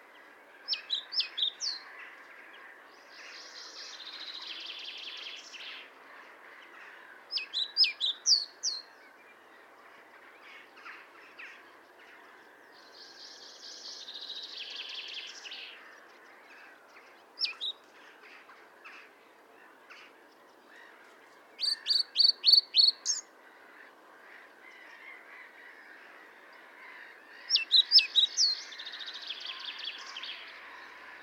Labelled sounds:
European Pied Flycatcher (Ficedula hypoleuca)
- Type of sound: song